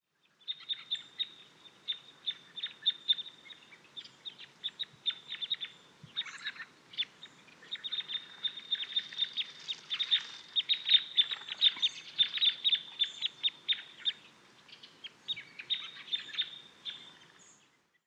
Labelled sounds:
Parrot Crossbill (Loxia pytyopsittacus)
- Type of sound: flight call
- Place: Bullmark, Umeå Municipality, Västerbotten County, Sweden
- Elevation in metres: 70
- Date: 2023-09-30 08:00
- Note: SNR 48dB (ISO/ITU). Call type N21